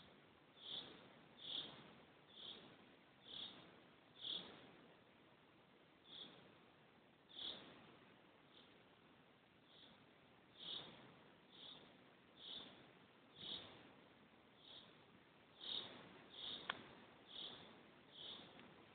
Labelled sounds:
Common Chaffinch (Fringilla coelebs)
- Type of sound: call